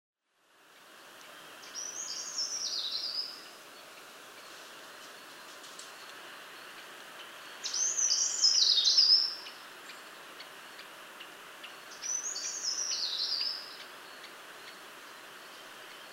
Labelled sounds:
Scaly-breasted Cupwing (Pnoepyga albiventer)
- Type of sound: song
- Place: Chopta, Kedarnath NP, Uttarakhand, India
- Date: 2019-04-18 05:30